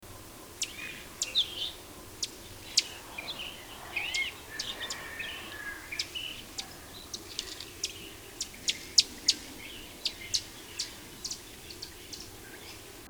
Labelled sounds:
Beautiful Sheartail (Calothorax pulcher)
- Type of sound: call
- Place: Oaxaca, El Yagul Ruins, Mexico
- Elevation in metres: 1700
- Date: 2013-04-02 17:30
- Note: natural vocalization; calls from a single female bird foraging at some flowering bushes in dense thornscrub